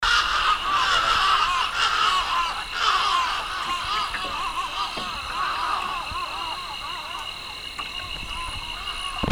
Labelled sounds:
Olive Ibis (Bostrychia olivacea)
- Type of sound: flight call
- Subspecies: olivacea
- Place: Tabou, Bas-Sassandra District, Ivory Coast
- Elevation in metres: 180
- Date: 2024-01-07 18:30
- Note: 5 birds flying over the river at dusk